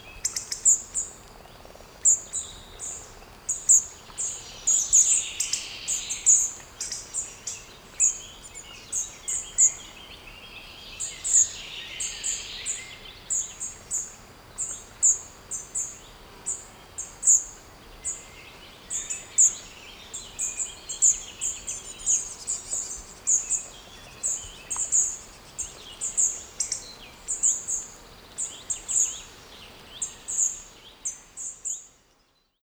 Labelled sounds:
Hawfinch (Coccothraustes coccothraustes)
- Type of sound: call